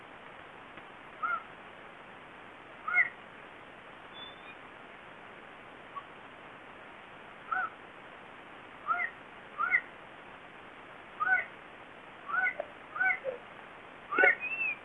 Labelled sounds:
Racket-tailed Roller (Coracias spatulatus)
- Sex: male
- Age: adult
- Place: Panda, Inhambane, Mozambique
- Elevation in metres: 120
- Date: 2019-12-20 09:00